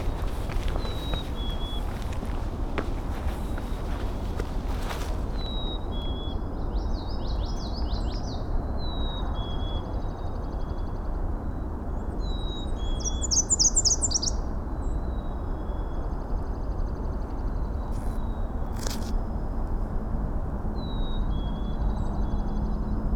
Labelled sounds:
Nashville Warbler (Leiothlypis ruficapilla)
- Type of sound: song